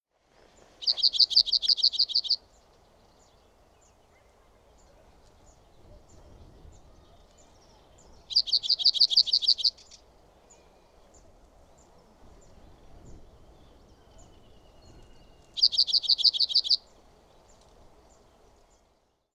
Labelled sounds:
Cirl Bunting (Emberiza cirlus)
- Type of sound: song
- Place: Messinia, Peloponnese, Peloponnisos Dytiki Ellada ke Ionio, Greece
- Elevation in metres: 0
- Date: 2019-04-03 11:00